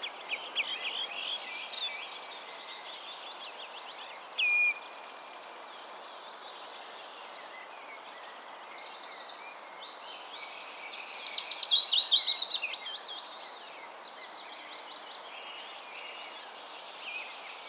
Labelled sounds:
Willow Warbler (Phylloscopus trochilus)
- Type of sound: song